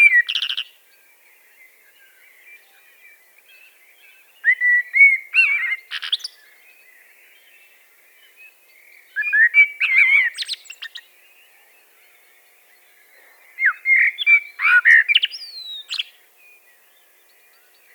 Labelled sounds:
Common Blackbird (Turdus merula)